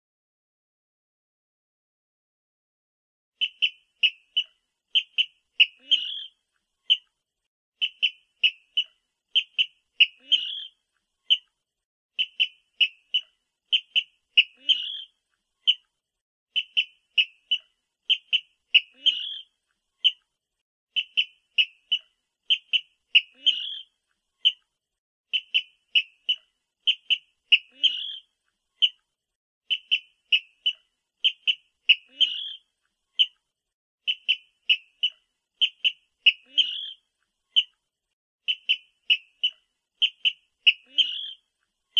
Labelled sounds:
Water Rail (Rallus aquaticus)
- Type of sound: call
- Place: Kosmonosy, Mladá Boleslav District, Central Bohemian Region, Czech Republic
- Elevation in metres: 260
- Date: 2005-05-21 23:00